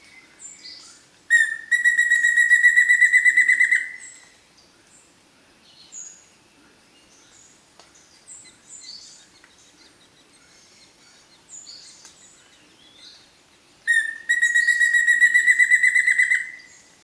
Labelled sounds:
Mayan Antthrush (Formicarius moniliger)
- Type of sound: song
- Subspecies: moniliger
- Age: adult
- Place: San Isidro Naranjal, San José Chiltepec, Oaxaca, Mexico
- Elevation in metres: 360
- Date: 2023-01-29 08:00